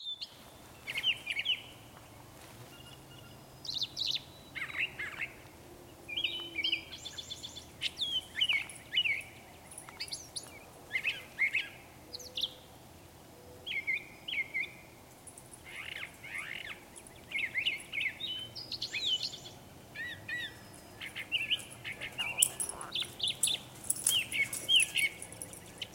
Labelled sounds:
Brown Thrasher (Toxostoma rufum)
- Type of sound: song
- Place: Peterborough, Peterborough County, Ontario, Canada
- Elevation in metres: 220
- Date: 2015-04-25 07:30